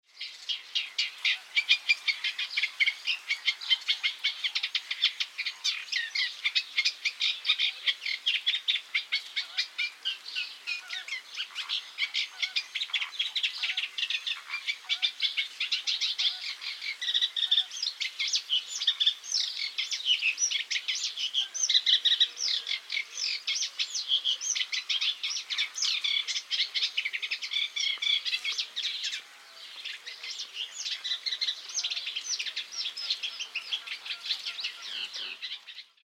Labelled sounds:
African Reed Warbler (Acrocephalus baeticatus)
- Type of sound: song
- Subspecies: ambiguus
- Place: el rocío, huelva, andalucía, Spain
- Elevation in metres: 0
- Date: 2019-04-12 14:00